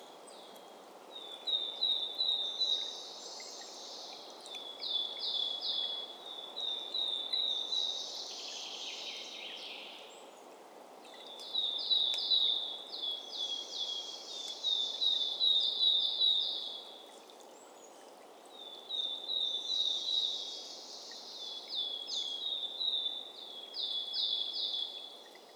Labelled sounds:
Willow Tit (Poecile montanus)
- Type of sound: song
- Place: Vsevolodo-Blagodatskoye, Gorod Severoural'sk, Sverdlovskaya oblast', Russian Federation
- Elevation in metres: 180
- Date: 2018-06-08 07:00